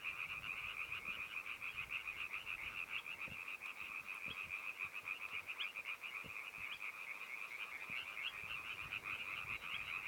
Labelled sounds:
Spotted Crake (Porzana porzana)
- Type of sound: song